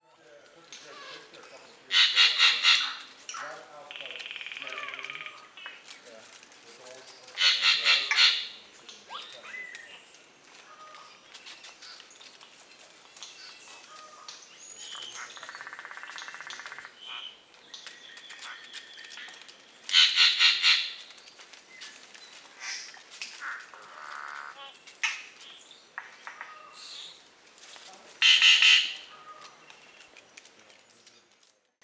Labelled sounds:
Inca Jay (Cyanocorax yncas)
- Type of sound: call
- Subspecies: yncas
- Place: Cabañas San Isidro, Cosanga, Napo, Ecuador
- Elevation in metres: 2100
- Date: 2015-02-26 07:00
- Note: Sennheiser ME66 +FEL 3.5 MX + Sony M10; high-pass filter (500Hz, 6dB)